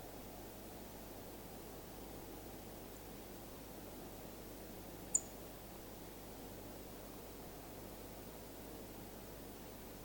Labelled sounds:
Song Thrush (Turdus philomelos)
- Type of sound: nocturnal flight call
- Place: Põlde (near Kaasiku), Saue Parish, Harju maakond, Estonia
- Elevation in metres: 40
- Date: 2020-04-30 01:00